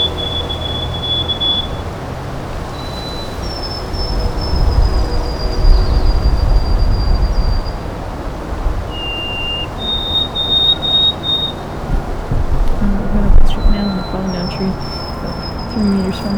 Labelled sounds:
White-throated Sparrow (Zonotrichia albicollis)
- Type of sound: song